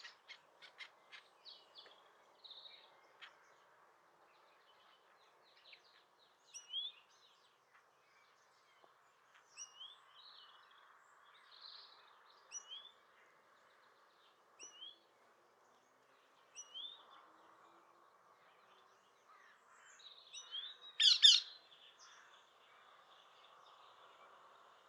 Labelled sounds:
Eurasian Wryneck (Jynx torquilla)